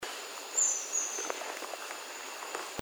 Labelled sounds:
White-throated Manakin (Corapipo gutturalis)
- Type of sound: song
- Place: Brownsberg, Suriname
- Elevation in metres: 460
- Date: 2011-03-16 12:00
- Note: Natural song from unseen bird 8m up in midstory near clearing edge